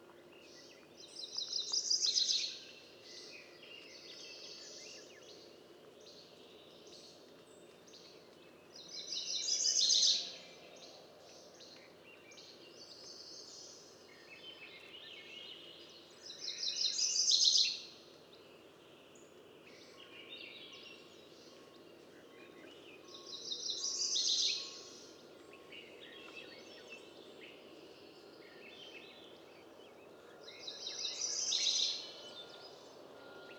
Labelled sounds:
MacGillivray's Warbler (Geothlypis tolmiei)
- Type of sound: song
- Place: Domano Park, Canada
- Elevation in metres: 600
- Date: 2022-07-07 08:00